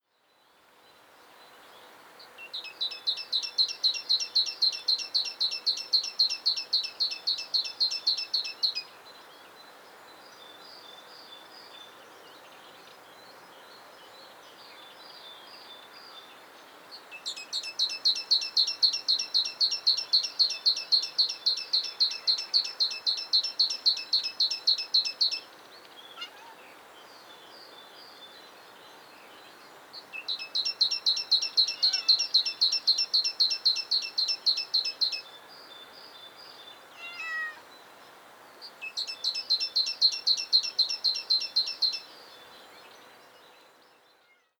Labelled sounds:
Great Tit (Parus major)
- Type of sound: song
- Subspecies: major
- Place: Marseille, Bouches-du-Rhône, Provence-Alpes-Côte d'Azur, France
- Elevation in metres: 110
- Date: 2015-04-19 06:30